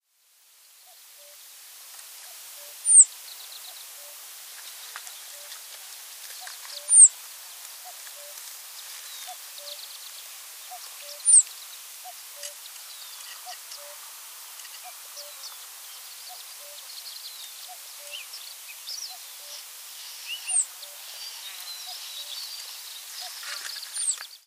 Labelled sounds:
Godlewski's Bunting (Emberiza godlewskii)
- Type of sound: call
- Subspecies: khamensis
- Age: adult
- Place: Kanda Shan Pass, Qinghai, China
- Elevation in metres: 4300
- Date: 2013-06-21 09:30